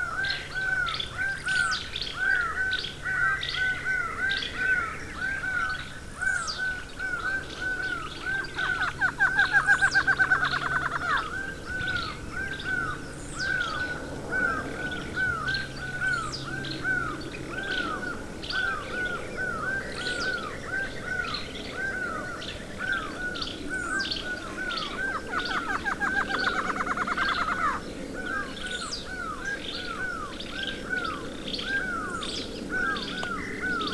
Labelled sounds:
Laughing Falcon (Herpetotheres cachinnans)